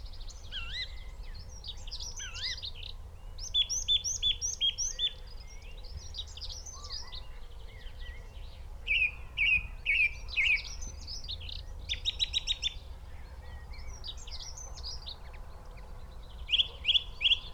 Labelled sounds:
Song Thrush (Turdus philomelos)
- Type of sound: song